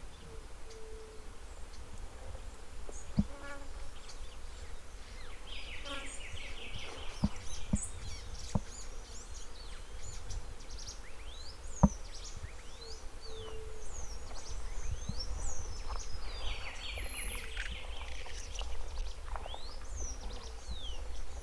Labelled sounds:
Black-goggled Tanager (Trichothraupis melanops)
- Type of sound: song
- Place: Forestal Belga (Cruce Caballero), San Pedro, Misiones, Argentina
- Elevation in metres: 420
- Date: 2019-10-13 10:00